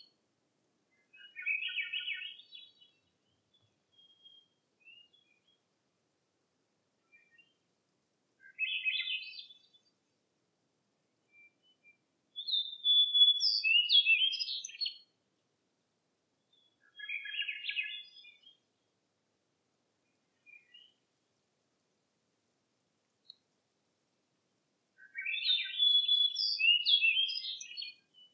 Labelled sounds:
Red Fox Sparrow (Passerella iliaca)
- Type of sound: song